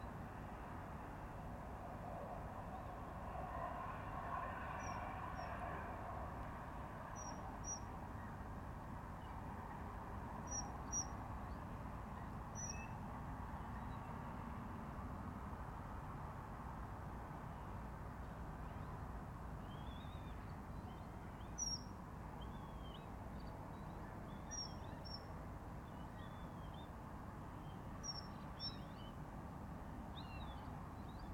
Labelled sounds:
Dunnock (Prunella modularis)
- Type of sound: nocturnal flight call
- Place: Jarrow, County Durham, Great Britain, United Kingdom
- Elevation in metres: 30
- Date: 2022-03-24 00:11